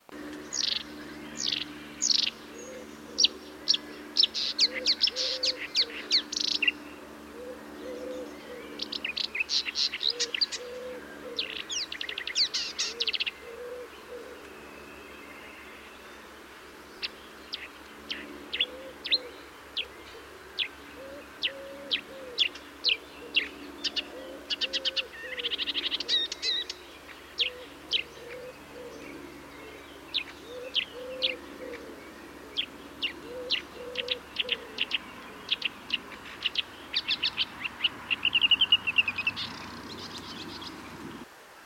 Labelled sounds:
Marsh Warbler (Acrocephalus palustris)
- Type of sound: song
- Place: Vourey, France
- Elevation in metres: 185
- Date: 2005-06-14